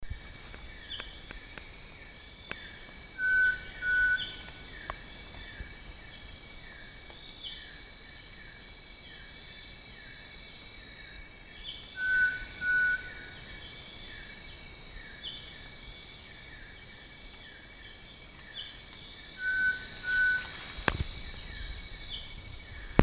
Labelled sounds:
Mountain Scops Owl (Otus spilocephalus)
- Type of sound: song
- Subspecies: vandewateri
- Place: Beutong, Kabupaten Nagan Raya, Aceh, Indonesia
- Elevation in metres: 1400
- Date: 2019-12-05 04:00